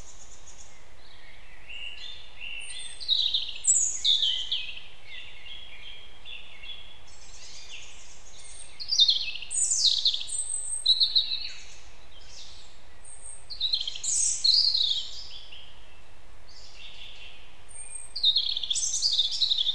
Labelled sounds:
European Robin (Erithacus rubecula)
- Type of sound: song